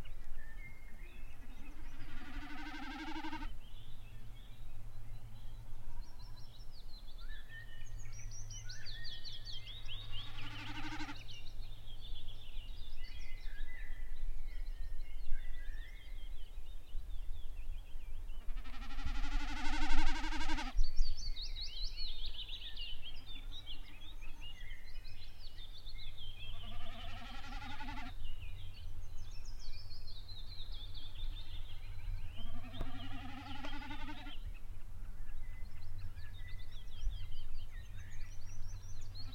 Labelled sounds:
Common Snipe (Gallinago gallinago)